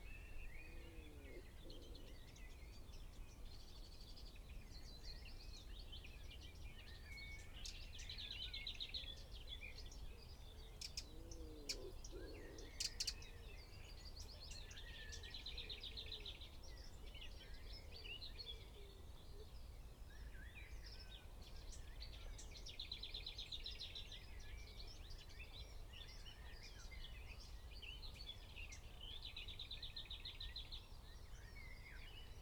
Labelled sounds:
Willow Warbler (Phylloscopus trochilus)
- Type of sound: song